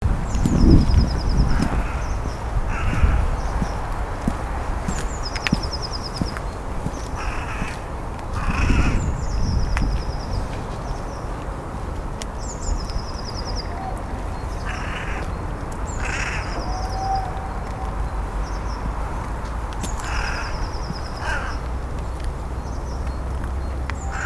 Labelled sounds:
Eurasian Blue Tit (Cyanistes caeruleus)
- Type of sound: song
- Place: Cheboksary, gorod Cheboksary, Республика Чувашская - Чувашия, Russian Federation
- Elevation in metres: 190
- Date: 2014-03-18 12:30